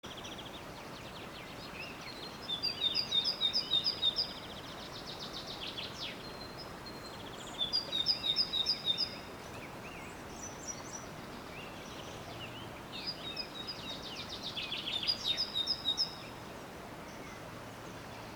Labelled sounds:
Great Tit (Parus major)
- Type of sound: song
- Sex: male
- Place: Sym, Astara, Azerbaijan
- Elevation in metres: 500
- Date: 2019-04-17 18:30